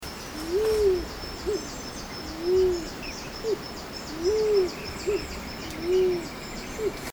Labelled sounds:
Rose-crowned Fruit Dove (Ptilinopus regina)
- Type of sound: call
- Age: adult
- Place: Barkers Vale, Kyogle Council, New South Wales, Australia
- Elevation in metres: 260
- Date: 2020-04-17 13:00
- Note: windy, bird 7m distant in top of canopy